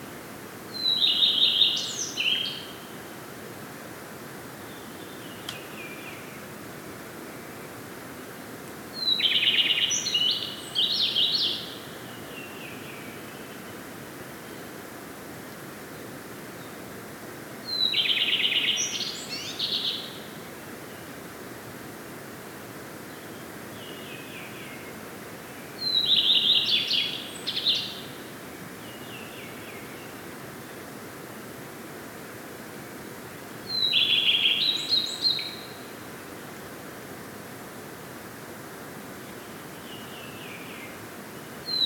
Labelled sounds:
Common Redstart (Phoenicurus phoenicurus)
- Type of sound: song